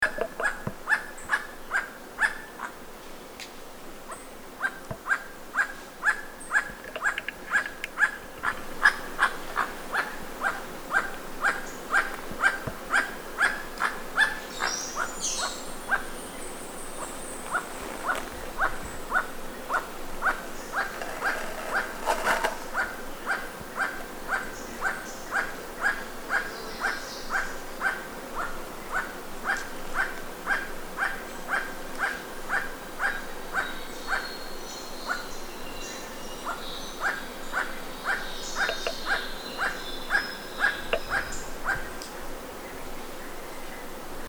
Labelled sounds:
Emerald Toucanet (Aulacorhynchus prasinus)
- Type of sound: song
- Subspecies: prasinus
- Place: track to peak nr Quetzal camp, El Triunfo, Mexico
- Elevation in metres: 2300
- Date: 2015-03-14 10:05